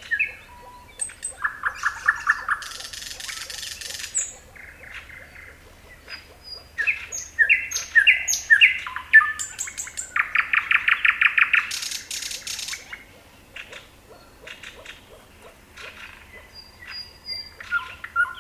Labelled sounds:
Thrush Nightingale (Luscinia luscinia)